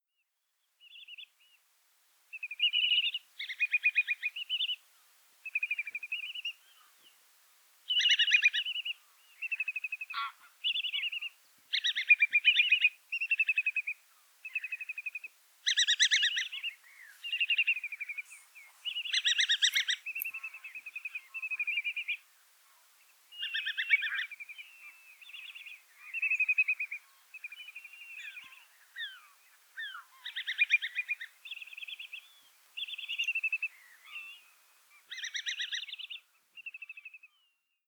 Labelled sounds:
Eurasian Whimbrel (Numenius phaeopus)
- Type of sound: call, song
- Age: adult
- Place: Oosterend Terschelling, Terschelling, Friesland, Netherlands
- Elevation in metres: 0
- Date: 2021-05-15 13:15
- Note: 5 birds in total